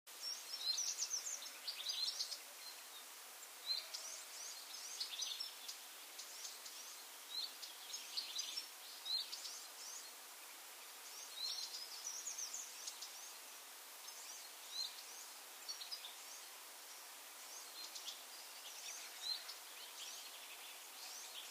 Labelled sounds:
Common Redstart (Phoenicurus phoenicurus)
- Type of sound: call
- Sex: female, male
- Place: dehesa san francisco, santa olalla del cala, huelva, andalucía, Spain
- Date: 2016-05-21